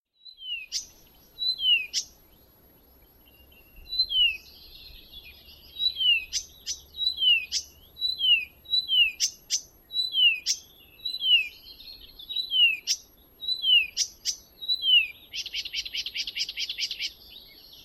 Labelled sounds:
Blyth's Reed Warbler (Acrocephalus dumetorum)
- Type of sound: song
- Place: Podleśne, Braniewo County, Warmian-Masurian Voivodeship, Poland
- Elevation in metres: 30
- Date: 2014-05-29 07:06